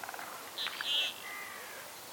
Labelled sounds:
Common Goldeneye (Bucephala clangula)
- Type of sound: call, song
- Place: Essen, Antwerpen, Vlaanderen, Belgium
- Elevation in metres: 20
- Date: 2021-03-01 00:00